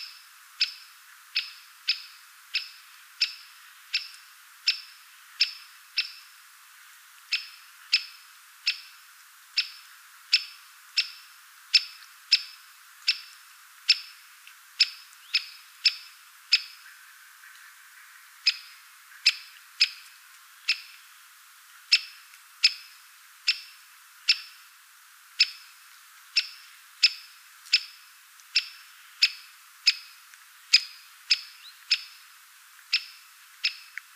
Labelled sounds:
Great Spotted Woodpecker (Dendrocopos major)
- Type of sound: call